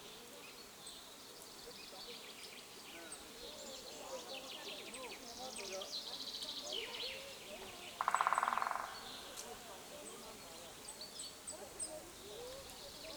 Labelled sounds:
Great Spotted Woodpecker (Dendrocopos major)
- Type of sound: drumming